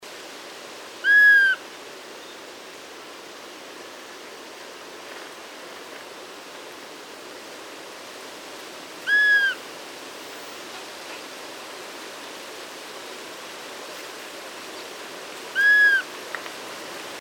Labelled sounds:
Swainson's Flycatcher (Myiarchus swainsoni)
- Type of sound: call
- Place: Parque do Zizo, Sao Paulo state, Brazil
- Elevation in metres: 700
- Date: 2006-11-07 16:49
- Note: humid forest with bamboo